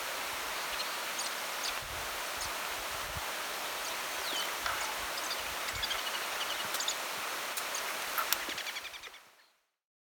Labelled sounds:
Lewis's Woodpecker (Melanerpes lewis)
- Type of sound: call, short rattle, squeek
- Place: Hewlett Gulch Trail, Larimer Cty, CO, United States
- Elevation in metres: 1800
- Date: 2019-08-06 08:15